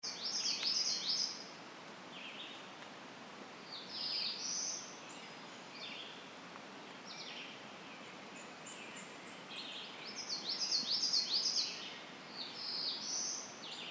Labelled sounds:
Common Yellowthroat (Geothlypis trichas)
- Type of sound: song
- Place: Richford, Tioga County, New York, United States
- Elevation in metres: 550
- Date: 2020-05-30 07:00
- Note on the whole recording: It was very windy day and streams were roaring. So surround sound is loud